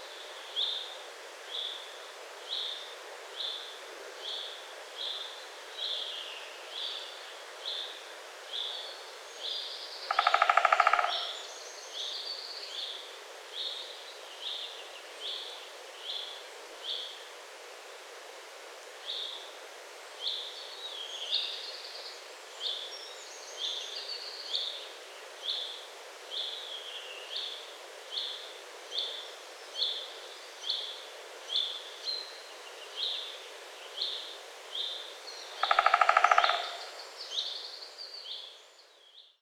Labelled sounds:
Eurasian Three-toed Woodpecker (Picoides tridactylus)
- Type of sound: drumming